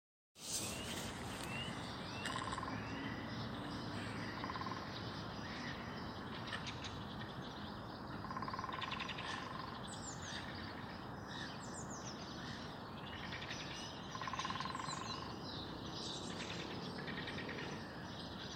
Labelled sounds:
Great Spotted Woodpecker (Dendrocopos major)
- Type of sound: drumming
- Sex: male
- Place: Vasaparken, Stockholm (near Stockholm), Stockholm Municipality, Stockholms län, Sweden
- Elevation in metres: 30
- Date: 2021-04-16 07:00
- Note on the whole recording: Recording modified.Two parts cut away due to disturbing sounds